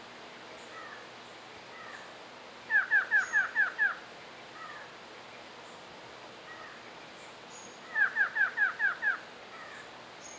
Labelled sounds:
Variable Antshrike (Thamnophilus caerulescens)
- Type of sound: song
- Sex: male
- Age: adult
- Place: Parque Estadual da Serra da Cantareira, Guarulhos, São Paulo, Brazil
- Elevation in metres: 900
- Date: 1994-09-04 9:40
- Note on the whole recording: DCB 051-24, natural and after play-back